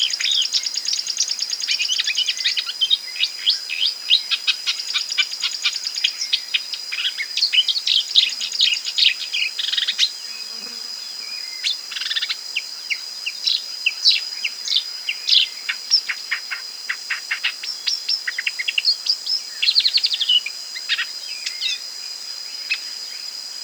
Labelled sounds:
Marsh Warbler (Acrocephalus palustris)
- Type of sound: song